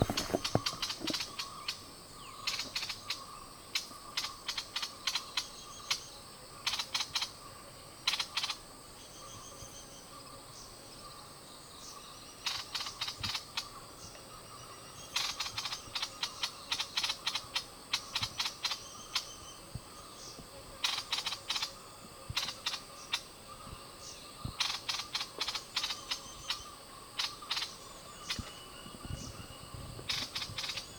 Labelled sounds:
Thick-billed Warbler (Arundinax aedon)
- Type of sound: call, song
- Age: adult
- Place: Wayanad (near Tholpetty), Wayanad, Kerala, India
- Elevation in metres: 850
- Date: 2022-11-15 06:00